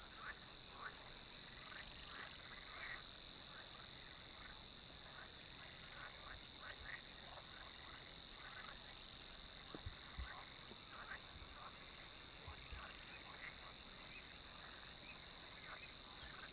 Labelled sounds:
Baillon's Crake (Zapornia pusilla)
- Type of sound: song
- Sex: male
- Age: adult
- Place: Arrondissement d'Abbeville (near Noyelles-sur-Mer), Somme, Hauts-de-France, France
- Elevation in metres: 0
- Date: 2021-06-01 02:14